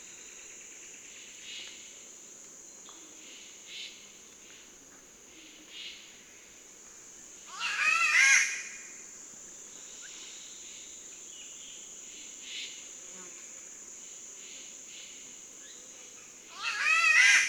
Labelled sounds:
Spotted Catbird (Ailuroedus maculosus)
- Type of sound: call